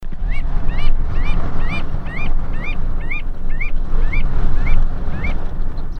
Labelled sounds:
Marbled Godwit (Limosa fedoa)
- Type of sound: call
- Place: Brady, Pondera County, Montana, United States
- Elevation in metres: 1100
- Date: 2016-04-22 19:26